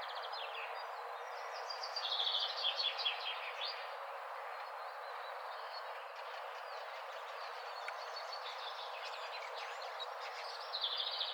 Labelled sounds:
Common Chaffinch (Fringilla coelebs)
- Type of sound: song